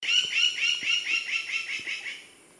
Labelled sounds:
Bay Woodpecker (Blythipicus pyrrhotis)
- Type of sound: call
- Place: Kaeng Krachan National Park, Panoenthung Campsite, Km 30-32, Phetchaburi, Thailand
- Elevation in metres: 950
- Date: 2015-02-02 13:30